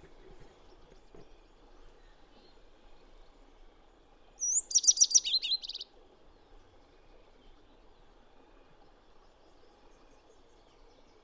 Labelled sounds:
Oaxaca Sparrow (Aimophila notosticta)
- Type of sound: song